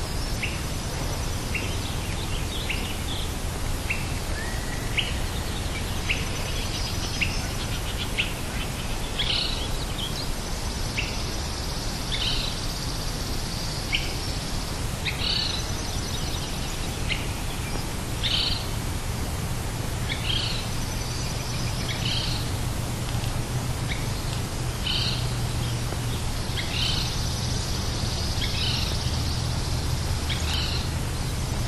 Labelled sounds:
Swainson's Thrush (Catharus ustulatus)